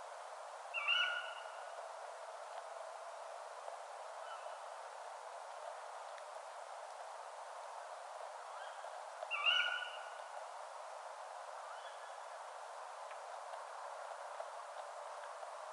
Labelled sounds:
Tawny Owl (Strix aluco)
- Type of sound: call